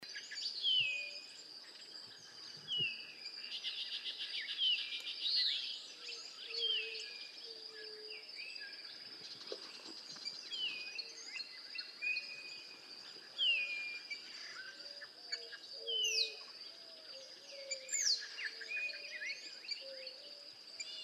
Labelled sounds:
Rufous-backed Thrush (Turdus rufopalliatus)
- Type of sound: alarm call, call
- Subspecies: rufopalliatus
- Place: Road to Santa Rosa at km 243 on Hwy 16, Sonora, Mexico
- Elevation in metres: 800
- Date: 2018-07-29 07:25